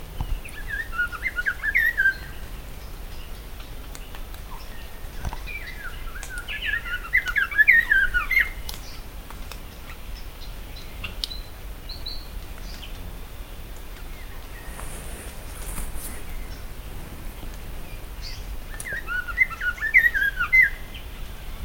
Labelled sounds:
African Hill Babbler (Sylvia abyssinica)
- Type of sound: song
- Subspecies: abyssinica
- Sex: male
- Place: Castle Lodge Mount Kenya, Kenya
- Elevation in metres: 2100
- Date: 2023-04-04 11:00